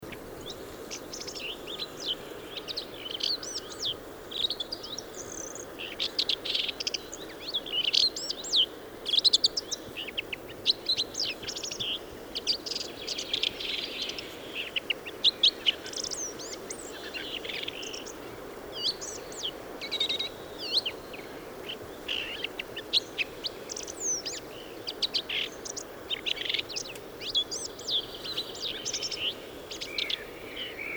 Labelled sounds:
Red-backed Shrike (Lanius collurio)
- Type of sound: mimicry/imitation, song
- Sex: male
- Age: adult
- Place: Helgøya, Ringsaker, Hedmark, Norway
- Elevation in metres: 280
- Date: 2021-05-28 12:34